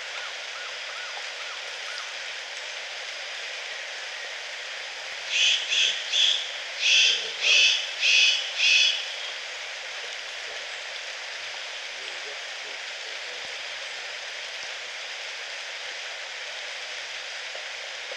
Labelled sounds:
Greater Lophorina (Lophorina superba)
- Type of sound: call
- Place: Anji Valley nr Mt Hagen Enga province, Papua New Guinea
- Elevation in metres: 2000
- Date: 2007-07-03 07:45
- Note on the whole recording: In same loose colony as the Lesser BoPs also uploaded: XC409176